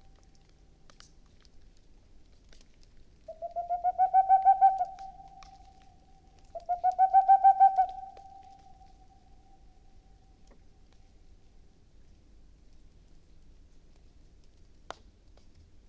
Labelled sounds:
Boreal Owl (Aegolius funereus)
- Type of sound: song